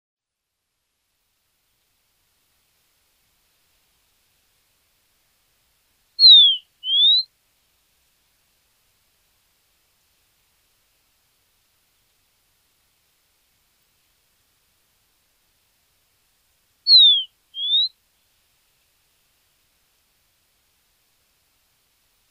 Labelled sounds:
Chocolate-vented Tyrant (Neoxolmis rufiventris)
- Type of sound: call, song
- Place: Estancia 25 de Mayo (La Seccion), El Calafate, Santa Cruz, Argentina
- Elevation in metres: 25
- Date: 2008-12-20